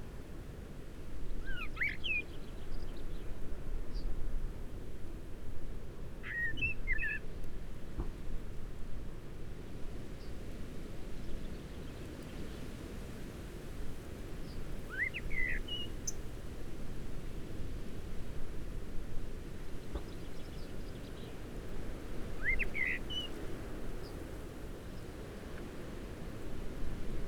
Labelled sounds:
Common Blackbird (Turdus merula)
- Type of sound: song